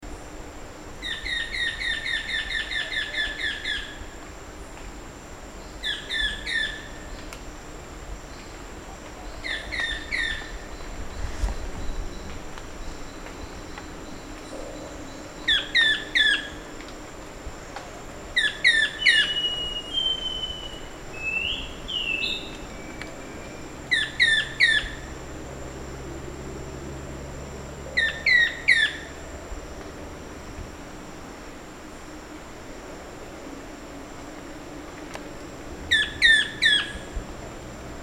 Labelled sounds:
Eastern Woodhaunter (Automolus subulatus)
- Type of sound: call
- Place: Chupinguaia, Rondônia, Brazil
- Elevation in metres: 340
- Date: 2014-03-17 08:30